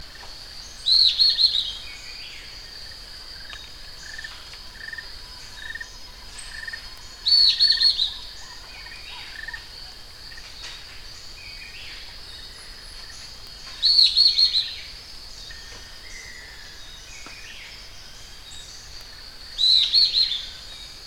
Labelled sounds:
Euler's Flycatcher (Lathrotriccus euleri)
- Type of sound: song
- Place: Palmichal area, Carabobo 600 -, Venezuela
- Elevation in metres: 1400
- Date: 2000-08-13 07:00